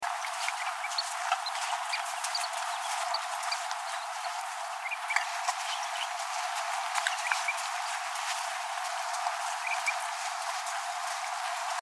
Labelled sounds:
Kentish Plover (Charadrius alexandrinus)
- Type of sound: call, flight call
- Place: West of Chhari Lake, Kutch, Gujarat (1), India
- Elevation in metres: 180
- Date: 2013-01-30 16:00